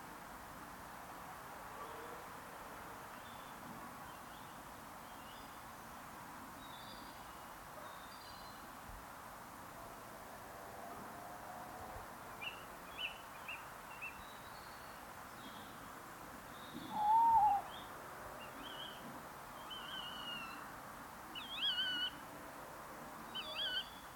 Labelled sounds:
Tawny Owl (Strix aluco)
- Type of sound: song